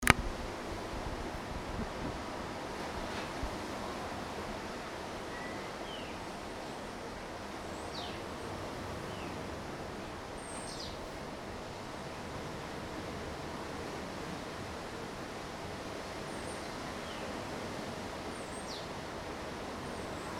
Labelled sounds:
Spotless Starling (Sturnus unicolor)
- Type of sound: alarm call, song
- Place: Italy Siracusa (near Fontane Bianche), Province of Syracuse, Sicilia, Italy
- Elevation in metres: 10
- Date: 2013-05-18 12:00